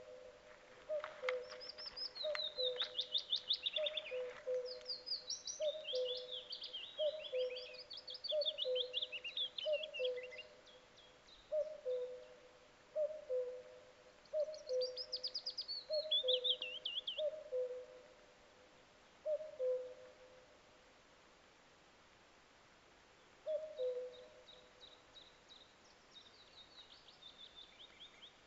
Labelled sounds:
Willow Warbler (Phylloscopus trochilus)
- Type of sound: song